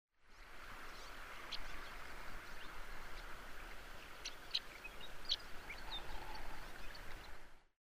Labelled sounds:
Red-capped Plover (Charadrius ruficapillus)
- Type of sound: call
- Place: Copley dam, South Australia, Australia
- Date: 2023-10-23 15:00